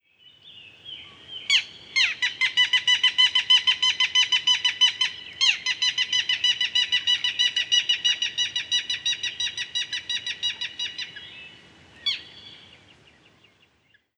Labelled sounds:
Little Gull (Hydrocoloeus minutus)
- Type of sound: flight call
- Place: Norum, Robertsfors Ö, Robertsfors Municipality, Västerbottens län, Sweden
- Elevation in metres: 0
- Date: 2022-06-25 20:00